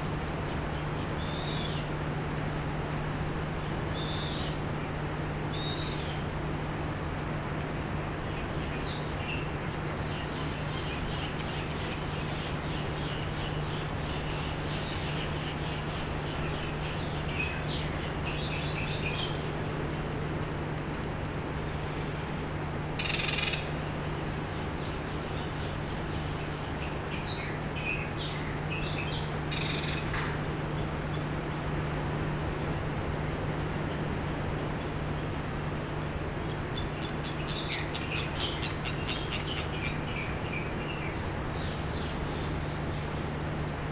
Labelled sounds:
White Tern (Gygis alba)
- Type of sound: call